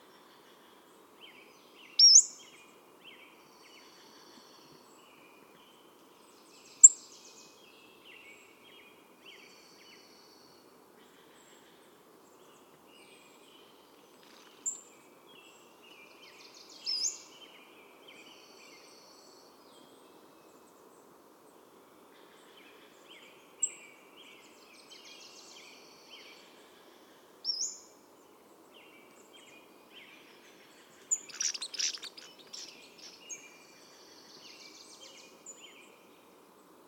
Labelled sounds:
Pacific-slope Flycatcher (Empidonax difficilis)
- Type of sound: call
- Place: Olympia, Thurston County, Washington, United States
- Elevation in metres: 20
- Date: 2019-05-01 07:32